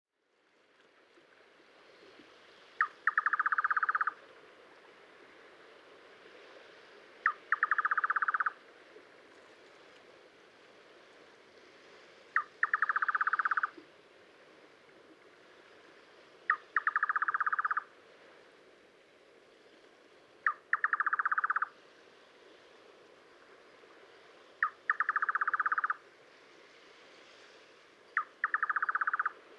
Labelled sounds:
Madagascar Nightjar (Caprimulgus madagascariensis)
- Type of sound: song
- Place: Anakao Ocean Lodge, Madagascar
- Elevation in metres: 10
- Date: 2015-11-07 03:12